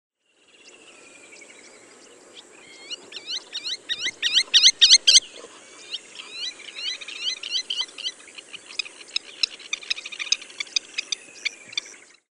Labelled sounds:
Blacksmith Lapwing (Vanellus armatus)
- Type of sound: call
- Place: Mahango Game reserve, Namibia
- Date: 2016-11-21 8:00